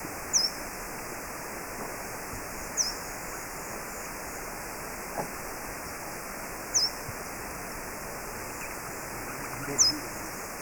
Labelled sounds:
Malachite Sunbird (Nectarinia famosa)